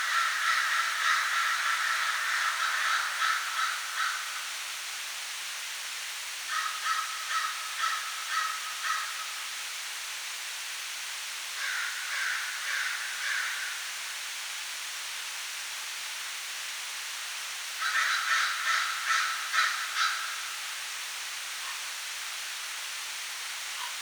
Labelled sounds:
American Crow (Corvus brachyrhynchos)
- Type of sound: call